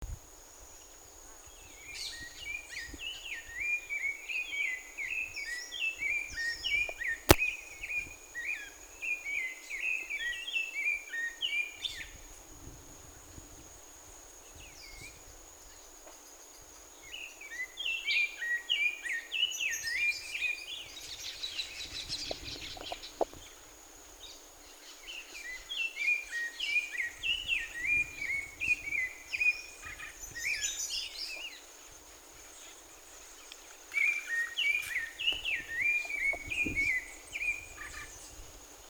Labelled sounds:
Rufous-bellied Thrush (Turdus rufiventris)
- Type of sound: song
- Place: RPPN Estação Veracel, Porto Seguro, Bahia, Brazil
- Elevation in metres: 90
- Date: 2013-10-24 07:00
- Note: FCF1835 - Fonoteca Casa da Floresta